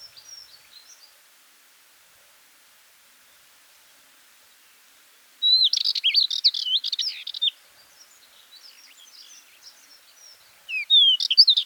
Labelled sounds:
Spectacled Warbler (Curruca conspicillata)
- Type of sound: song